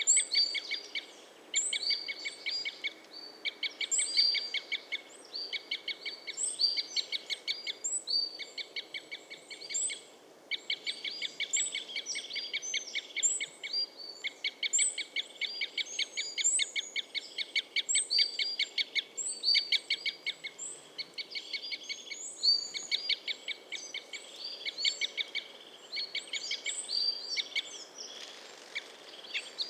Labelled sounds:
Red Crossbill (Loxia curvirostra)